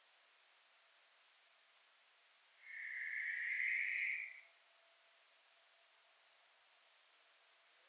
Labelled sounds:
Western Barn Owl (Tyto alba)
- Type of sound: song
- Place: Augan, Morbihan, Bretagne, France
- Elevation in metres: 90
- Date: 2020-03-27 01:00